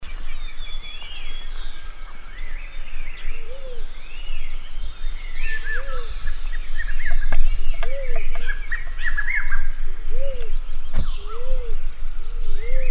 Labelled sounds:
Barred Cuckoo-Dove (Macropygia unchall)
- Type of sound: call
- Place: Eaglenest Wildlife Sanctuary, Arunachal Pradesh, India
- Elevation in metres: 2100
- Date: 2011-04-23 06:20